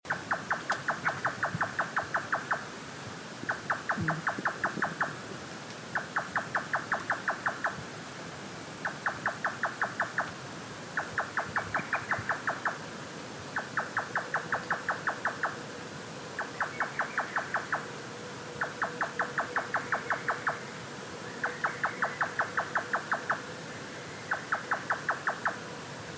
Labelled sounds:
Grey Nightjar (Caprimulgus jotaka)
- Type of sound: song
- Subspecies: hazarae
- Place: nr Wanmu Dujuanyan, east of Lijiang, Yunnan, China
- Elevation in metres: 2750
- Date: 2012-06-10 05:30